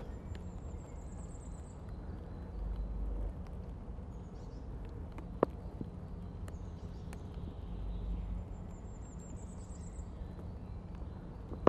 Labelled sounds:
Eurasian Treecreeper (Certhia familiaris)
- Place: Davydiv, Pustomytivs'kyi district, L'vivs'ka oblast, Ukraine
- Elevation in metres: 340
- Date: 2021-04-12 13:30